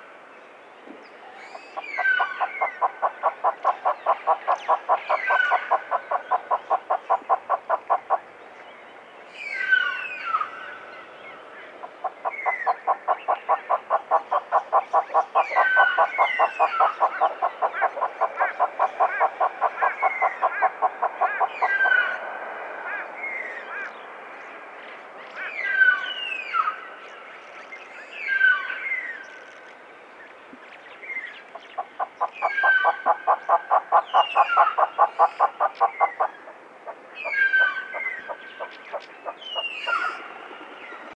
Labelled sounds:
Jackson's Hornbill (Tockus jacksoni)
- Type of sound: song